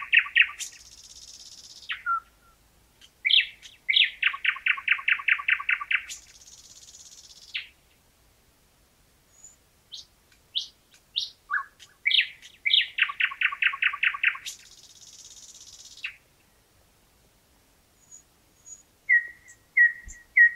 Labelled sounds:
Thrush Nightingale (Luscinia luscinia)
- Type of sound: song